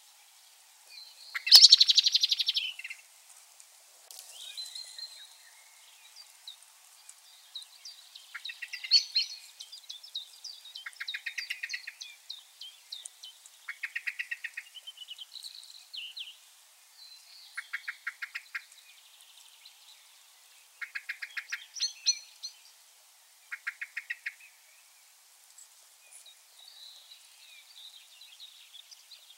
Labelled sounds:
Common Blackbird (Turdus merula)
- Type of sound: call